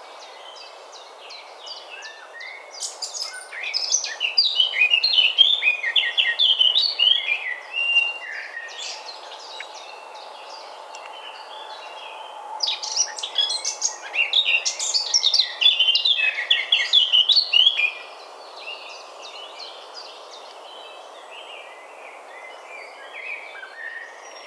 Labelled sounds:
Eurasian Blackcap (Sylvia atricapilla)
- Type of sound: song